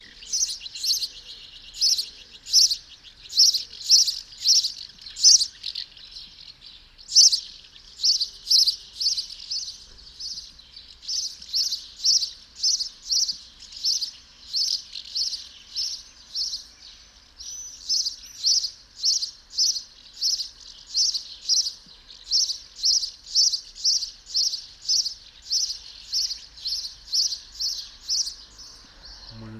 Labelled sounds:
House Sparrow (Passer domesticus)
- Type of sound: call, song
- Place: Preuilly-sur-Claise, Indre-et-Loire, Centre-Val de Loire, France
- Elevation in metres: 80
- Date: 2017-06-19 07:37